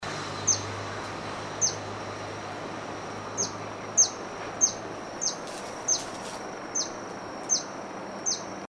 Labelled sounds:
Yellow-bellied Fantail (Chelidorhynx hypoxanthus)
- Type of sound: call
- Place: Tingtibi, Zhemgang, Bhutan
- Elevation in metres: 550
- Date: 2012-11-06 09:30
- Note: Single bird in understory cover next to the road